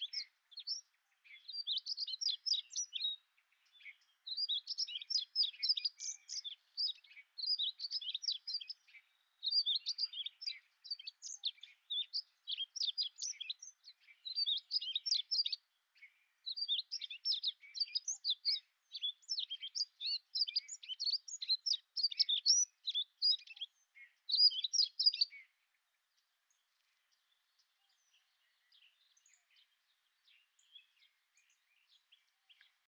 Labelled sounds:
Yellow-throated Bunting (Emberiza elegans)
- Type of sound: song